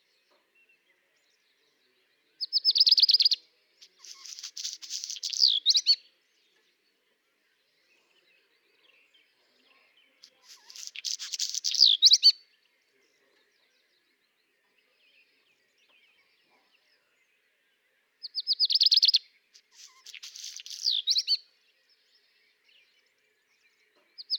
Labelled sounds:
Black Redstart (Phoenicurus ochruros)
- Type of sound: song